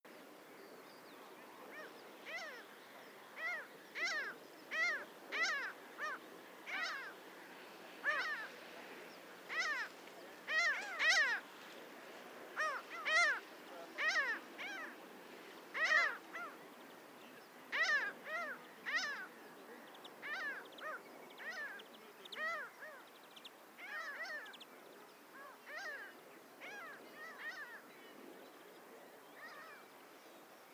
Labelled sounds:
Mediterranean Gull (Ichthyaetus melanocephalus)
- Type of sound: call
- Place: Breskens, Sluis, Zeeland, Netherlands
- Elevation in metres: 10
- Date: 2016-04-03 12:02
- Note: Loud and Clear 4 adult birds flying over